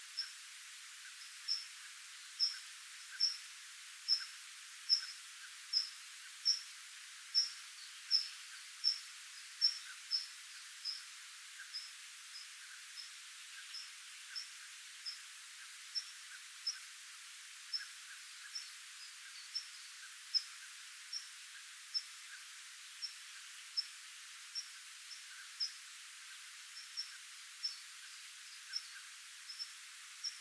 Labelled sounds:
Black Redstart (Phoenicurus ochruros)
- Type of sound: alarm call